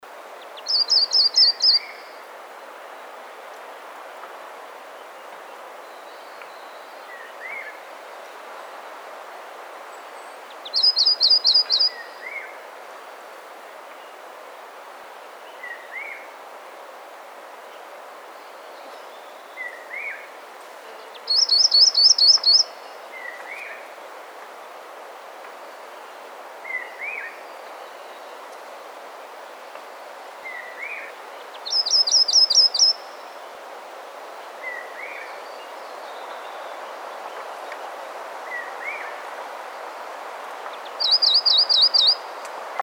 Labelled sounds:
Buff-throated Warbler (Phylloscopus subaffinis)
- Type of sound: song
- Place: Emei Feng, Fujian, China
- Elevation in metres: 1600
- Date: 2014-05-14 10:00
- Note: Different bird to XC187020, XC187021